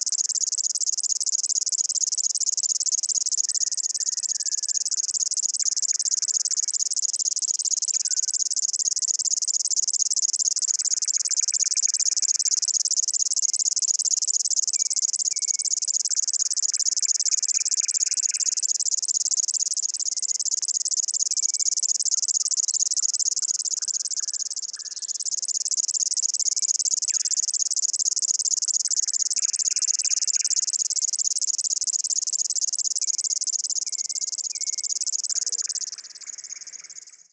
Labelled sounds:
River Warbler (Locustella fluviatilis)
- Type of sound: song